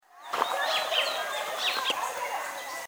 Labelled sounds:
Crested Treeswift (Hemiprocne coronata)
- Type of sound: alarm call, call, flight call
- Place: Malvan (near Warad), Sindhudurg, Maharashtra, India
- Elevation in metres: 20
- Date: 2017-04-24 17:00
- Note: Bird was hovering continuously and calling